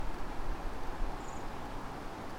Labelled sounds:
Common Blackbird (Turdus merula)
- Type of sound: nocturnal flight call
- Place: Great Britain (near London), Greater London, England, United Kingdom
- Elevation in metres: 70
- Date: 2020-10-10 06:30